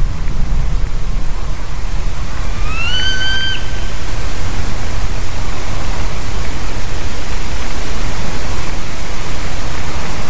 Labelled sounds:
Tawny Owl (Strix aluco)
- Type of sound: call